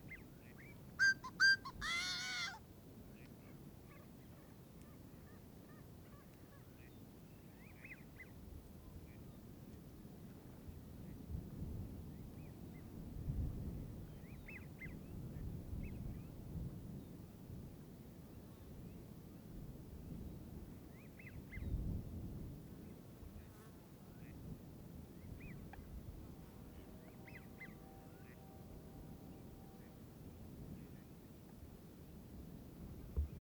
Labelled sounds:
Yellow-headed Blackbird (Xanthocephalus xanthocephalus)
- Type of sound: song